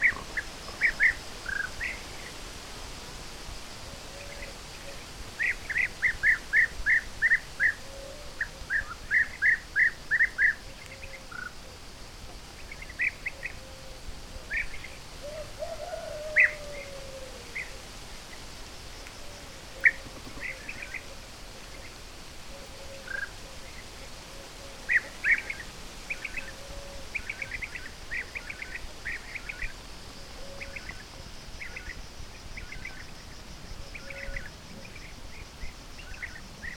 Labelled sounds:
European Bee-eater (Merops apiaster)
- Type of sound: call
- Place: Arrondissement d'Istres (near Istres), Bouches-du-Rhône, Provence-Alpes-Côte d'Azur, France
- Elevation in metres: 30
- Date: 2021-08-03 14:00